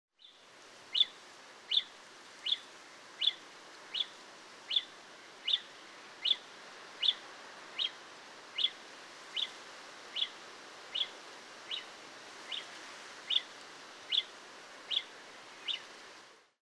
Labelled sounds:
Lesser Honeyguide (Indicator minor)